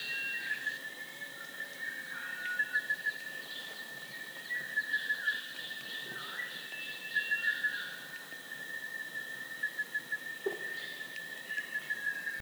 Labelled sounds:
Green-breasted Pitta (Pitta reichenowi)
- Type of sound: flight call